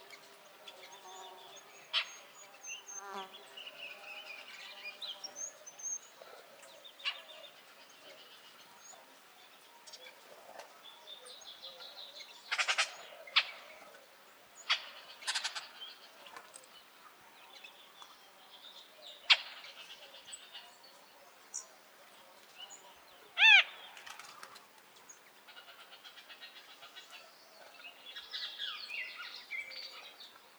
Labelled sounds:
Scott's Oriole (Icterus parisorum)